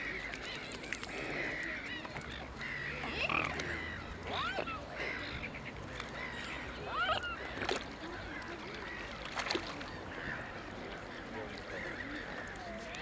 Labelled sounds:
Mute Swan (Cygnus olor)
- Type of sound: call